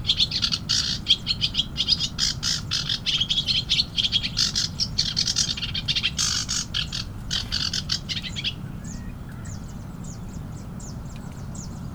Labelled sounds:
Sedge Warbler (Acrocephalus schoenobaenus)
- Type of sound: song